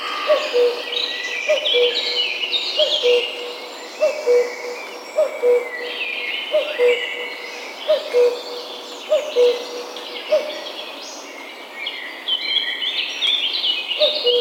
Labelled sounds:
Common Cuckoo (Cuculus canorus)
- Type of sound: song